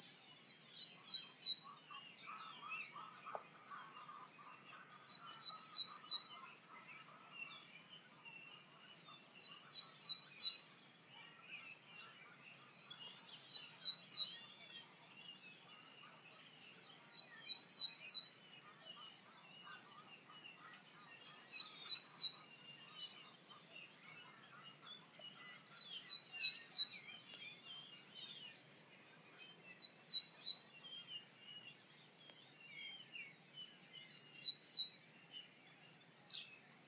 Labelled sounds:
Willow Tit (Poecile montanus)
- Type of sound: song
- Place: Oder-Spree (near Storkow), Brandenburg, Germany
- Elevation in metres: 40
- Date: 2022-04-13 05:48